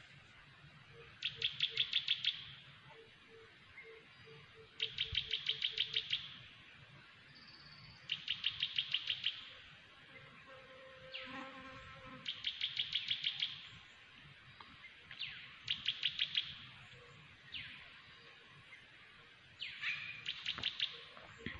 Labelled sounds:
Grey-backed Camaroptera (Camaroptera brevicaudata)
- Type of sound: song